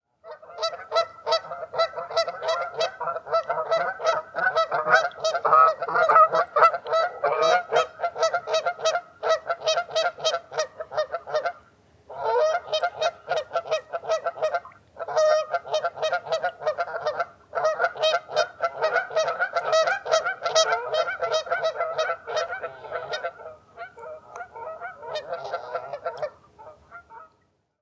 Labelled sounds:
Canada Goose (Branta canadensis)
- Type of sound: call
- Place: Bådahällan, Umeå Municipality, Västerbotten County, Sweden
- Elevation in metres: 0
- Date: 2023-04-11 20:00